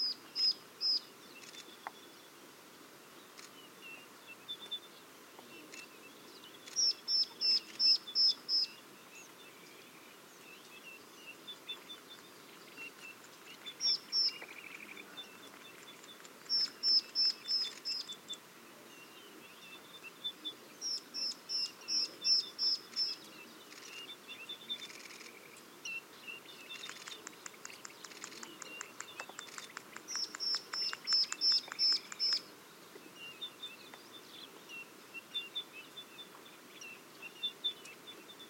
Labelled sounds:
Wing-snapping Cisticola (Cisticola ayresii)